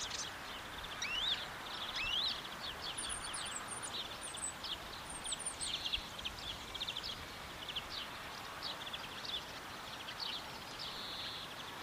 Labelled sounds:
Western Bonelli's Warbler (Phylloscopus bonelli)